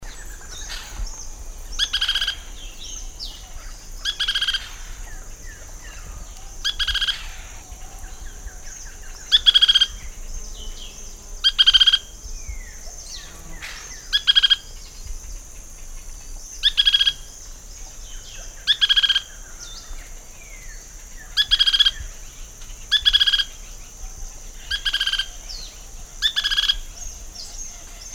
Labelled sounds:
Dark-breasted Spinetail (Synallaxis albigularis)
- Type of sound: song
- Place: Isla Islandia, Loreto, Peru
- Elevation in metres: 80
- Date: 2013-07-31 09:00